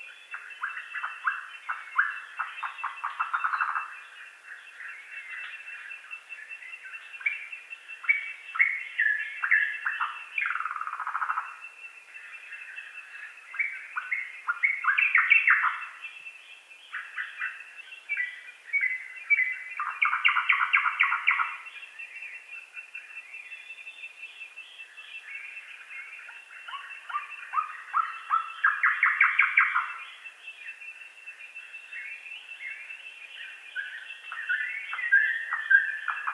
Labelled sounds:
Western Nicator (Nicator chloris)
- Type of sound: song